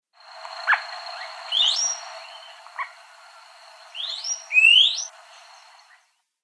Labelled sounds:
Chestnut-capped Piha (Lipaugus weberi)
- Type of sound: call, song
- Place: Reserva La Serrana, municipio de Anori, Antioquia, Colombia
- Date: 2000-06-05
- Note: Los dos tipos de cantos y llamadas –kuék- después de playback